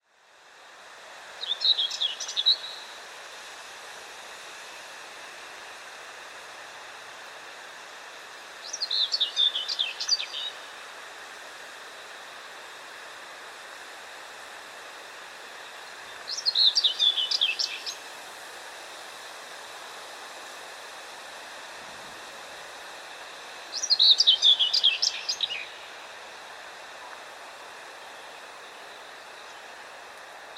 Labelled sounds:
Common Whitethroat (Curruca communis)
- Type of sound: song
- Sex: male
- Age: adult
- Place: Genneper Parken, Eindhoven, Noord-Brabant, Netherlands
- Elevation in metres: 20
- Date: 2020-07-03 11:03
- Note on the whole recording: Wind noise, audacity